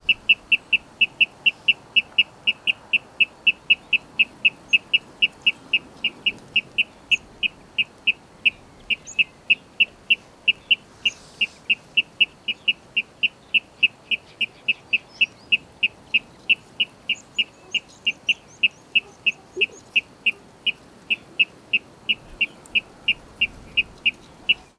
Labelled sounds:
Water Rail (Rallus aquaticus)
- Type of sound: call
- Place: Cabanas de Tavira (near Tavira), Tavira, Faro, Portugal
- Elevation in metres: 0
- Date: 2020-02-06 17:08
- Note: Same bird XC527852 Recorder: Zoom H1n. Windscreen: Zoom WSU-1 Editing: Audacity (High-pass filter 250Hz/6dB, sound normalized to -3dB)